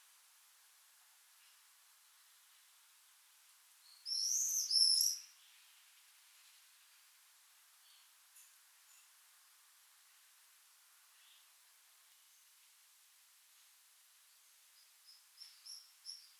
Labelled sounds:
Common Swift (Apus apus)
- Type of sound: song